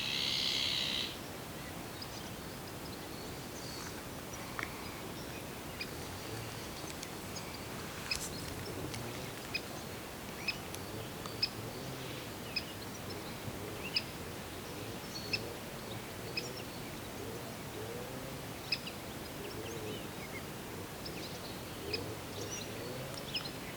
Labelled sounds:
Great Spotted Woodpecker (Dendrocopos major)
- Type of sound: call